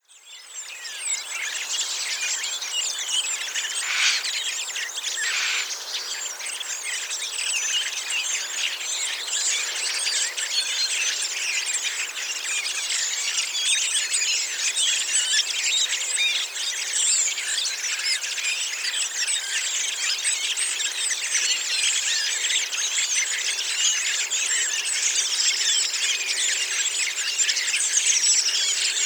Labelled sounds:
Redwing (Turdus iliacus)
- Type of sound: song
- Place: Castricum, Castricum, Noord-Holland, Netherlands
- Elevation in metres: 20
- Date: 2018-02-17 11:00